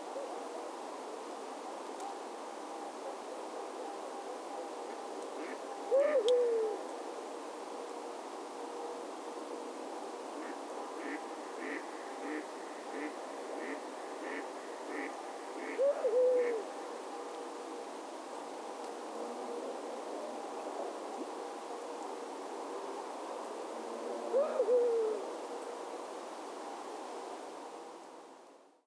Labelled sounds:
Eurasian Eagle-Owl (Bubo bubo)
- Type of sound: song